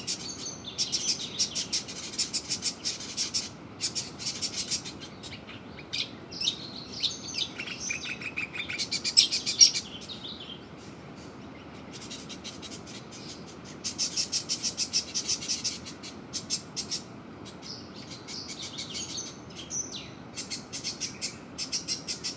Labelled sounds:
Brown Honeyeater (Lichmera indistincta)
- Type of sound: call